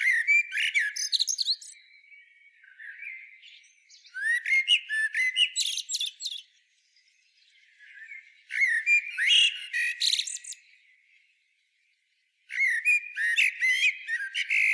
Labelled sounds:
Common Blackbird (Turdus merula)
- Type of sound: song